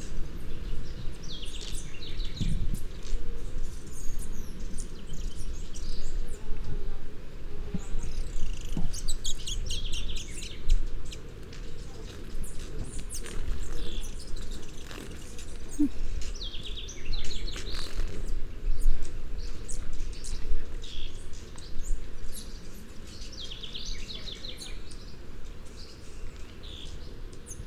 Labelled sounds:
Ruby-topaz Hummingbird (Chrysolampis mosquitus)